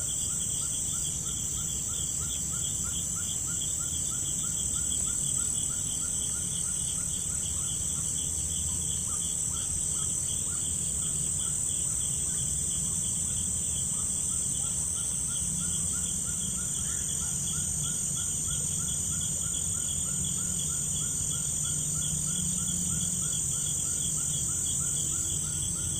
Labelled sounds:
Ferruginous Pygmy Owl (Glaucidium brasilianum)
- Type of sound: song